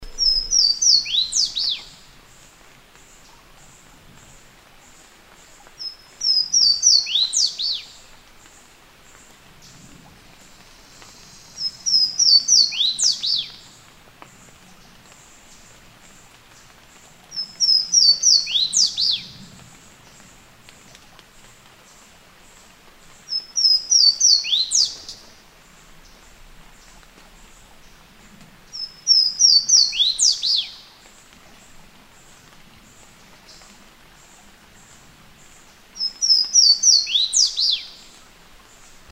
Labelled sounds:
Swainson's Warbler (Limnothlypis swainsonii)
- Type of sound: song
- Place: Schoolhouse Gap Trail, Great Smoky Mountains National Park, Tennessee, United States
- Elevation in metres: 500
- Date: 2012-05-23
- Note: First male on territory about 100 meters from the trail head in thick Rhododendron next to the creek. Possibly same male as last year. Slight change in song from previous recording without playback